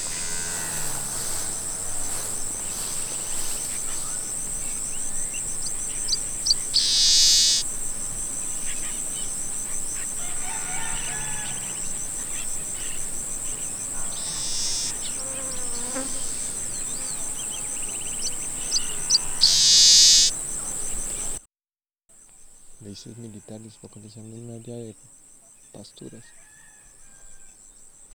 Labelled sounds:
Red-breasted Blackbird (Leistes militaris)